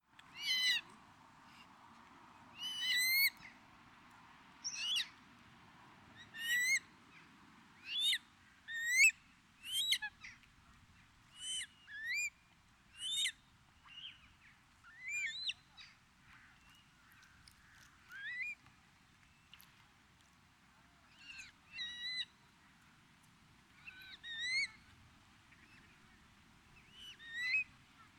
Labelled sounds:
Eurasian Coot (Fulica atra)
- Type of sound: begging call
- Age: juvenile
- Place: Cork Lough, Cork City, County Cork, Ireland
- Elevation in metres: 20
- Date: 2020-07-14 15:54
- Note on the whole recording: Some begging calls from well-grown juvenile Eurasian Coot associating with their parents. Some background noise from traffic and people, but the birds were very close and loud so the recording is still fairly good. Notch filter applied below 500Hz, also noise reduction applied